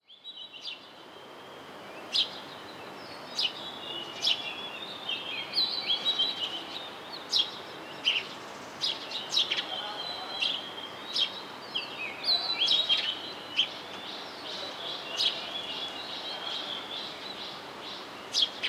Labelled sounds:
Eurasian Tree Sparrow (Passer montanus)
- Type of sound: call, song
- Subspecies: malaccensis
- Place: Bangkok, Krung Thep Maha Nakhon, Thailand
- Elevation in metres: 10
- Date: 2017-06-18 07:00